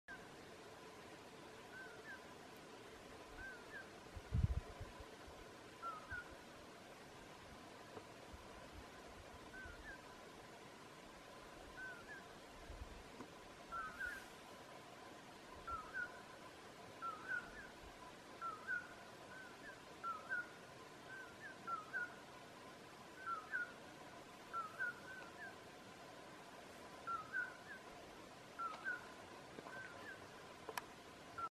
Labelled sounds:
Common Poorwill (Phalaenoptilus nuttallii)
- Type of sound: song
- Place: Silver City, Grant County, New Mexico, United States
- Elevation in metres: 2100
- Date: 2015-04-10 20:00
- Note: Two Common Poorwills singing on the rocky slopes near Cross Mountain